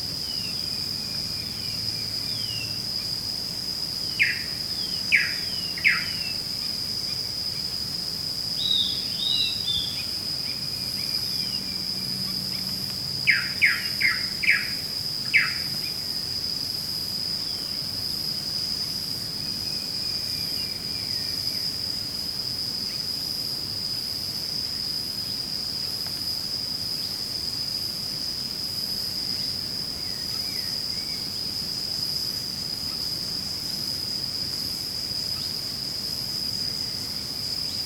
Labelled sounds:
Southern Antpipit (Corythopis delalandi)
- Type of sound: song